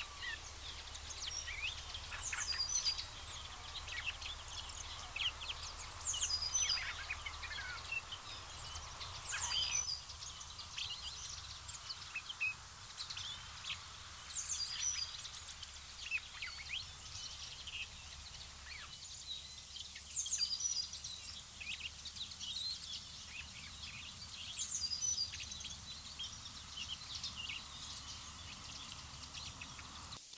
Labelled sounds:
Common Linnet (Linaria cannabina)